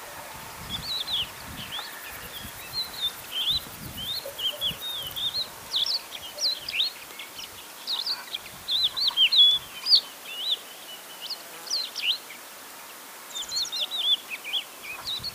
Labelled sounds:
Crested Lark (Galerida cristata)
- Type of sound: song
- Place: Mata de Lobos, Figueira de Castelo Rodrigo, Guarda, Portugal
- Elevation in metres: 650
- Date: 2020-09-21 16:30